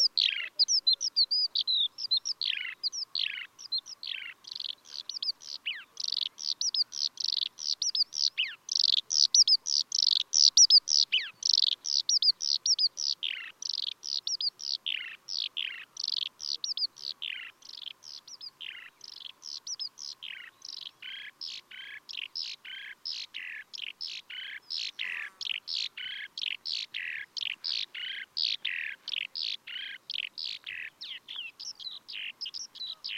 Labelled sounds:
Oriental Skylark (Alauda gulgula)
- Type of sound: song